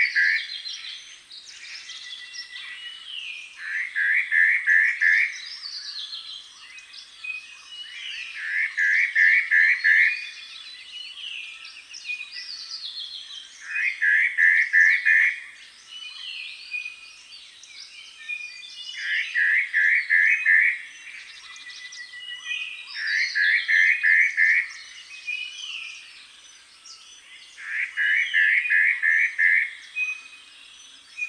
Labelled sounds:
Spot-breasted Parrotbill (Paradoxornis guttaticollis)
- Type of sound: song